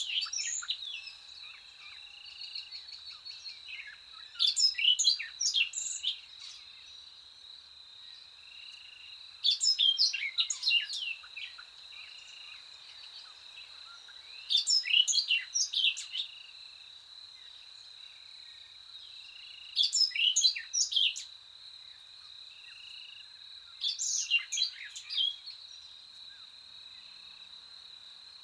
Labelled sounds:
Orange-billed Nightingale-Thrush (Catharus aurantiirostris)
- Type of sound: song